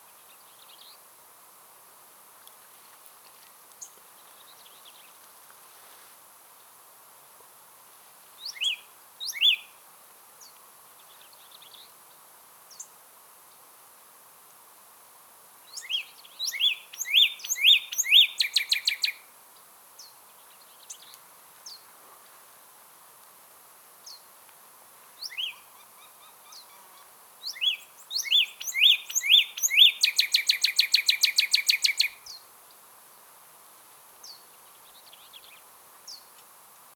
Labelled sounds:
Northern Cardinal (Cardinalis cardinalis)
- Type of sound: song